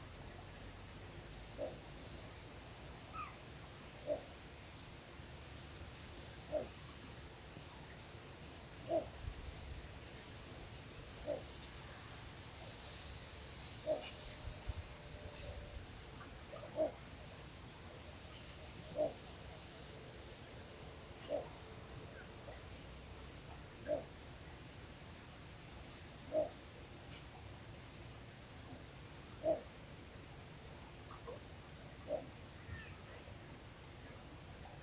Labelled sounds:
Little Bittern (Ixobrychus minutus)
- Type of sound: call
- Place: Vega Media (near Molina de Segura), Murcia, Región de Murcia, Spain
- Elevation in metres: 120
- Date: 2020-07-16 21:00